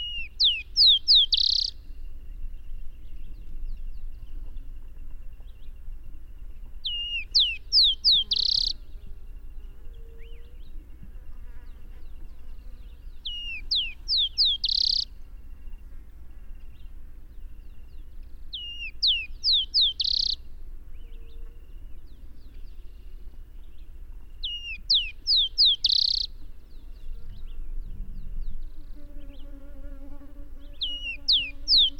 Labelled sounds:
Rufous-collared Sparrow (Zonotrichia capensis)
- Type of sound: song